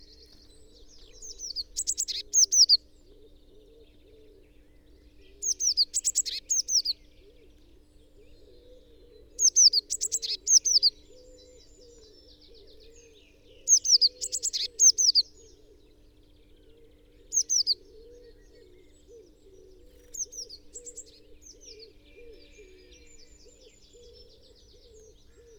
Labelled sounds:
Eurasian Blue Tit (Cyanistes caeruleus)
- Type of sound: call, song
- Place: Ryedale District (near Helperthorpe), North Yorkshire, England, United Kingdom
- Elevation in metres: 80
- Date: 2016-04-23 05:56